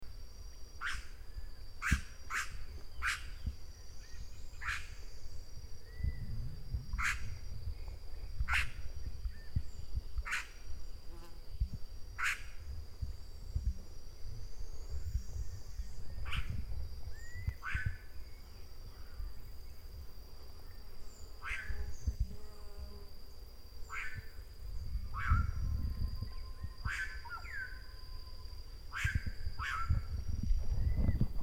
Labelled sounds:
Red-rumped Cacique (Cacicus haemorrhous)
- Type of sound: song
- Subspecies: affinis
- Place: Forestal Belga (Cruce Caballero), San Pedro, Misiones, Argentina
- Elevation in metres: 420
- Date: 2019-10-17 10:00